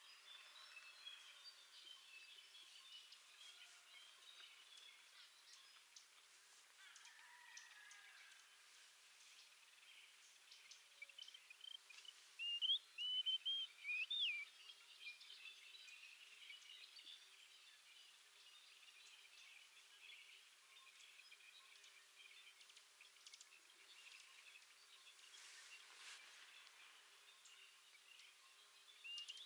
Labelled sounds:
Greater Pewee (Contopus pertinax)
- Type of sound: dawn song